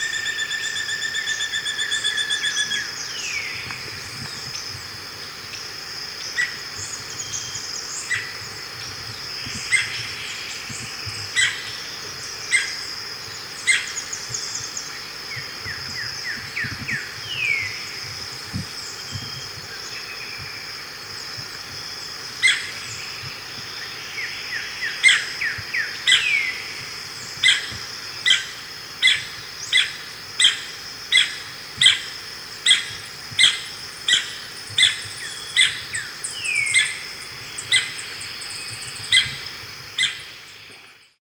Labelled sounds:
Spot-breasted Woodpecker (Colaptes punctigula)
- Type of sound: call